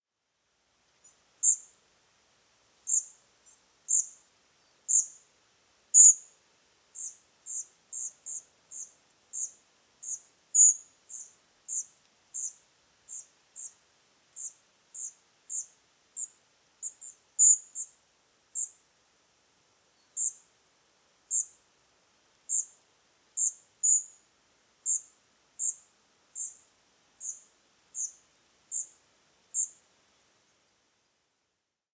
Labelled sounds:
Spotted Flycatcher (Muscicapa striata)
- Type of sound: call
- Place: Överrödå, Umeå, Västerbottens län, Sweden
- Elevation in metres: 280
- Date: 2021-07-25 07:00